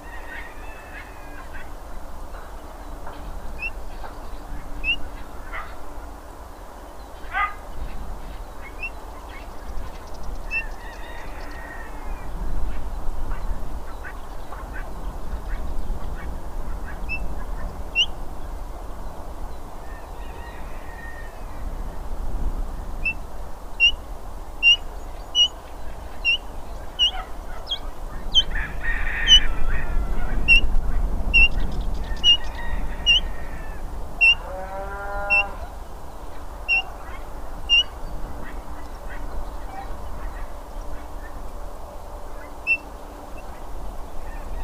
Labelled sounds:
Black-winged Kite (Elanus caeruleus)